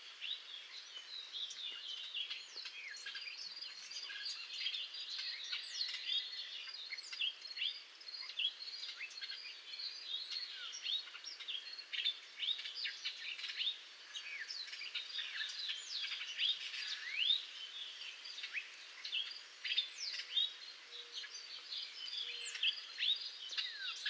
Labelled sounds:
Hooded Oriole (Icterus cucullatus)